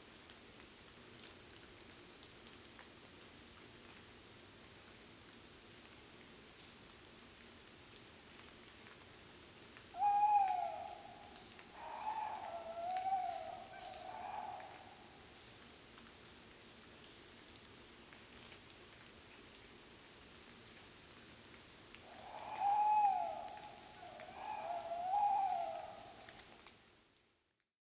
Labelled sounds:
Tawny Owl (Strix aluco)